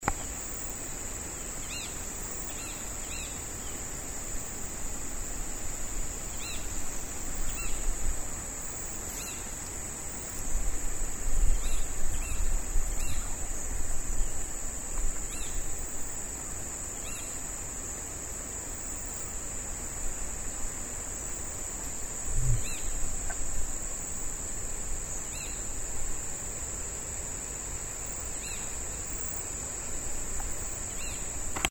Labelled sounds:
Moluccan Starling (Aplonis mysolensis)
- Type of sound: call
- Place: Foli, Halmahera, Indonesia
- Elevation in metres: 150
- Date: 2011-08-22 06:40